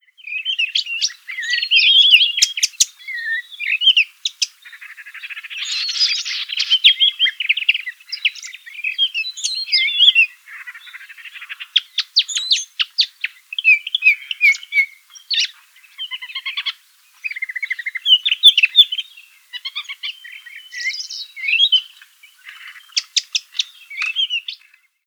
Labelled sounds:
Chestnut-vented Warbler (Curruca subcoerulea)
- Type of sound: call
- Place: Klerksdorp, Southern DC, North West, South Africa
- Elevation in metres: 1300
- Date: 2019-05-10 11:00